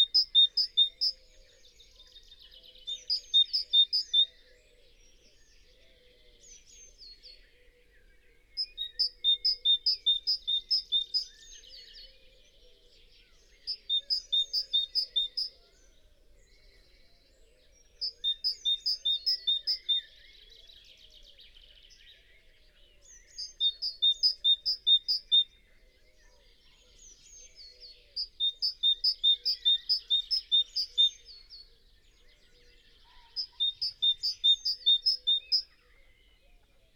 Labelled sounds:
Great Tit (Parus major)
- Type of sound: song